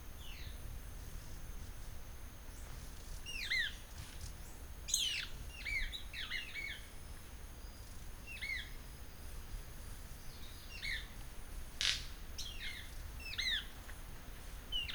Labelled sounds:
Golden-collared Manakin (Manacus vitellinus)